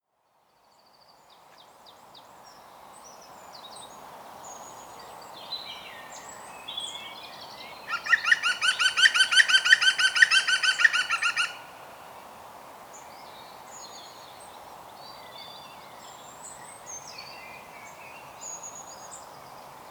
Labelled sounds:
European Green Woodpecker (Picus viridis)
- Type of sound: call, territorial call
- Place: Coombe Country park, Coventry, Warwickshire, England, United Kingdom
- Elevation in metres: 80
- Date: 2021-05-18 14:34